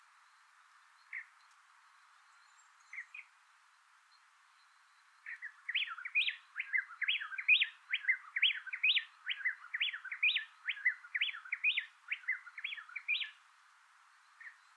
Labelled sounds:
Plain-tailed Wren (Pheugopedius euophrys)
- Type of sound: call, duet
- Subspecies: longipes
- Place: Baeza, Quijos, Napo, Ecuador
- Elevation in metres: 2300
- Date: 2016-02-01 12:00